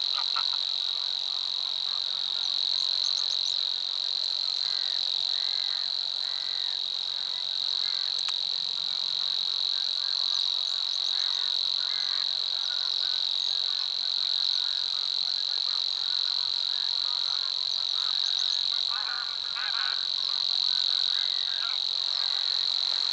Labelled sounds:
Savi's Warbler (Locustella luscinioides)
- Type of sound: song